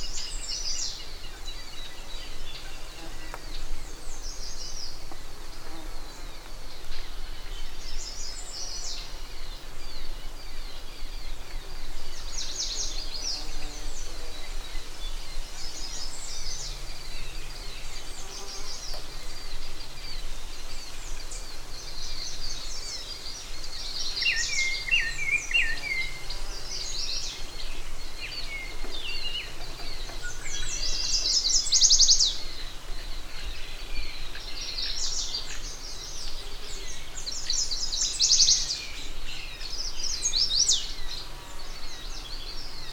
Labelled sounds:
Baltimore Oriole (Icterus galbula)